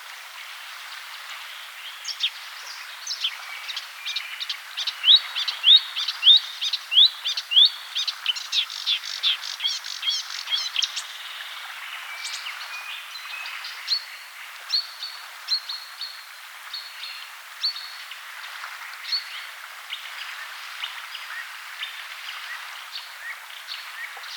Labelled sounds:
Marsh Warbler (Acrocephalus palustris)
- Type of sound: song